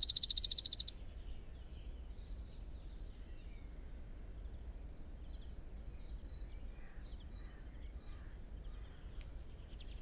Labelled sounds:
Cirl Bunting (Emberiza cirlus)
- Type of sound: song